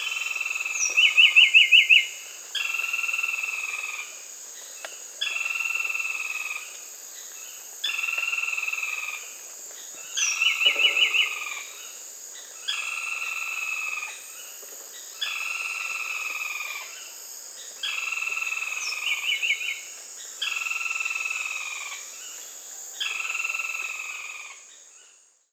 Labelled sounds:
Olive-backed Foliage-gleaner (Automolus infuscatus)
- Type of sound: song